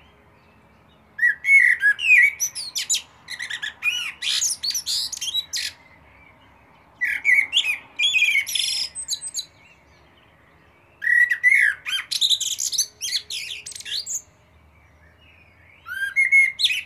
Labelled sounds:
Common Blackbird (Turdus merula)
- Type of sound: song